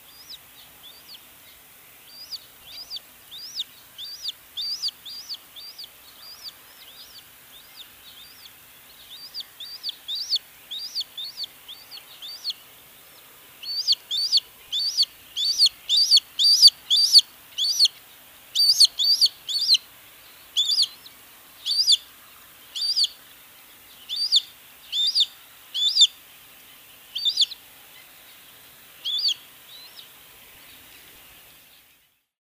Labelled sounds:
Gull-billed Tern (Gelochelidon nilotica)